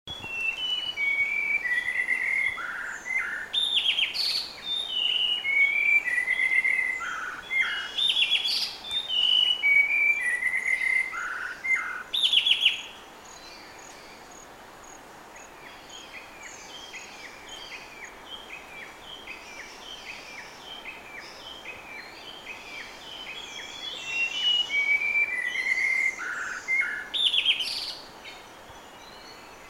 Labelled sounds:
Visayan Shama (Copsychus superciliaris)
- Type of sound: song
- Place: Mt Canlaon, Negros, Philippines
- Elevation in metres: 750
- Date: 2010-04-25
- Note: Probably same bird as XC270006, XC270007